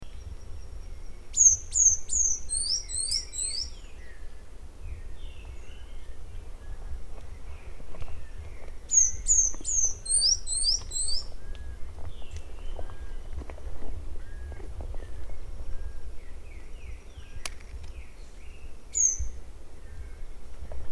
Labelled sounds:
Chestnut-headed Tanager (Thlypopsis pyrrhocoma)
- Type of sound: song
- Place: Forestal Belga (Cruce Caballero), San Pedro, Misiones, Argentina
- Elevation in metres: 420
- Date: 2019-10-19 10:00
- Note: BLL534-15 "AVES ARGENTINAS/AOP Inventario Fauna"